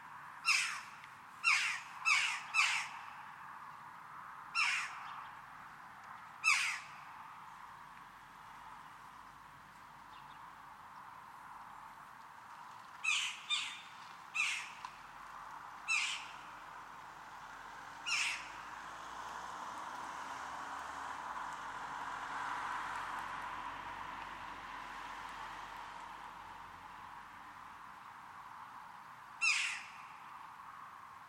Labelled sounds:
Western Jackdaw (Coloeus monedula)
- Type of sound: call, song
- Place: Ösmo, Nynäshamn, Stockholm County, Sweden
- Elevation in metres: 50
- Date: 2014-07-21 06:00
- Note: Zoom H6 on a carpark